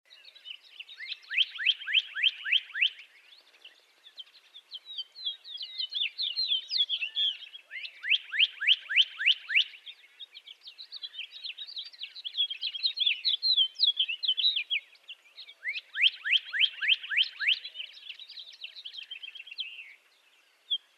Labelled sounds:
Pyrrhuloxia (Cardinalis sinuatus)
- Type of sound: song
- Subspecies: sinuatus
- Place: Portal, Arizona, United States
- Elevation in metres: 1400
- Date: 2015-06-21 04:50
- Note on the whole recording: it covered about 100m during this recording, using three perches, one close; different from individuals recorded before; interval shortened at 7:02, then on another perch, flying down and chipping after singing